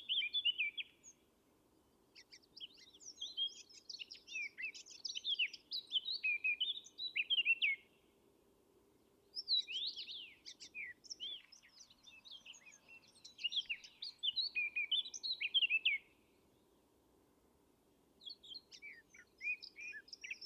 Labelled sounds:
Eurasian Blackcap (Sylvia atricapilla)
- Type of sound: song